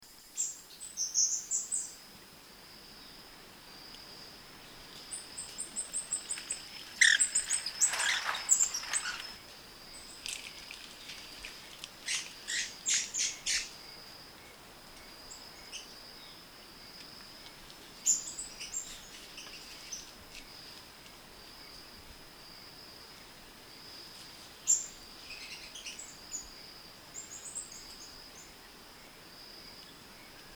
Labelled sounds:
Roraiman Flycatcher (Myiophobus roraimae)
- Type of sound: call
- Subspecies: rufipennis
- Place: Tepui Trail, Cabañas Yankuam, Zamora-Chinchipe, Ecuador
- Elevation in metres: 1800
- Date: 2013-01-29 17:15
- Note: natural vocalizations; calls from three birds fighting in flight, with most of the recording off focus. Habitat was somewhat stunted forest on sandy soil